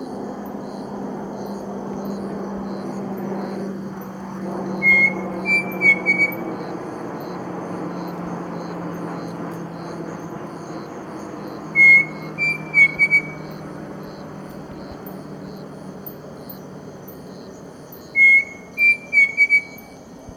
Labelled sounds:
Pavonine Cuckoo (Dromococcyx pavoninus)
- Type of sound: song